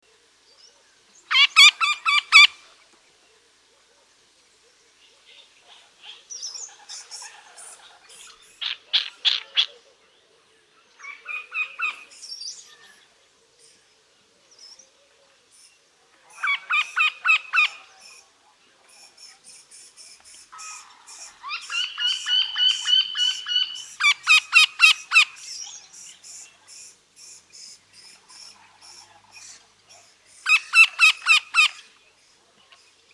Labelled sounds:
Red-throated Wryneck (Jynx ruficollis)
- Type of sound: song
- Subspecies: aequatorialis
- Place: Simbo Resort, Lake Langano, Ethiopia
- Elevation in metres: 1600
- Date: 2014-12-28 08:00
- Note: natural vocalization; songs from several birds around a tall dead snag with a cavity, on a resort grounds with scattered tall trees